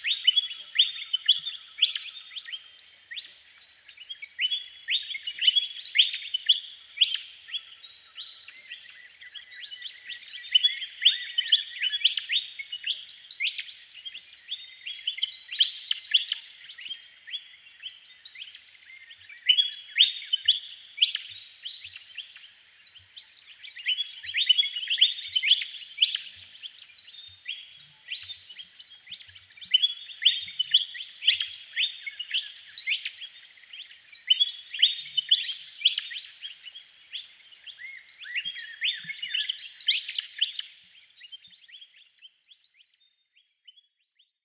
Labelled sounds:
Willie Wagtail (Rhipidura leucophrys)
- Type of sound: song